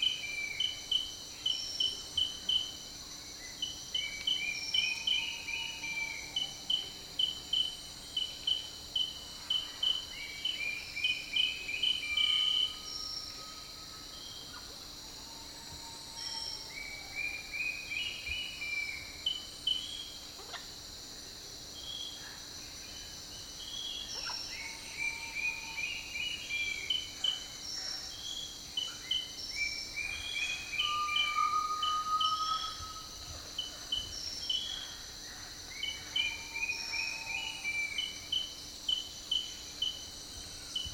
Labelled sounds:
Citron-bellied Attila (Attila citriniventris)